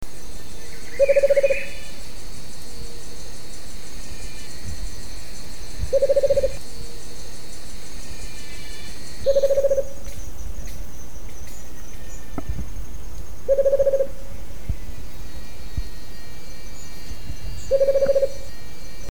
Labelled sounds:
Rufous-capped Motmot (Baryphthengus ruficapillus)
- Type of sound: song
- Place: Parque Estadual Mata São Francisco, Cornélio Procópio - PR, Brazil
- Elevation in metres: 500
- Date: 2009-12-21 16:18